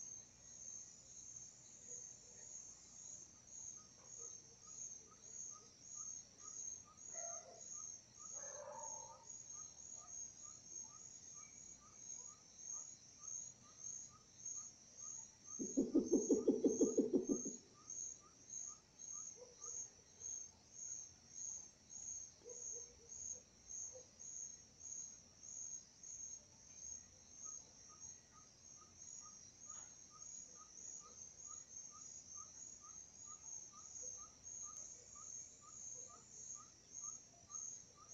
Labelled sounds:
Spectacled Owl (Pulsatrix perspicillata)
- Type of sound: call